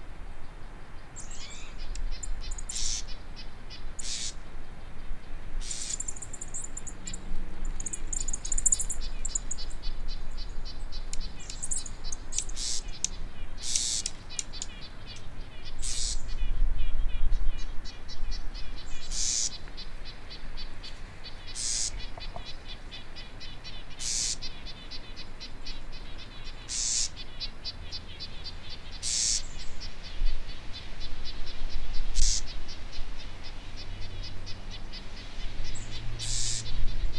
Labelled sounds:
Bewick's Wren (Thryomanes bewickii)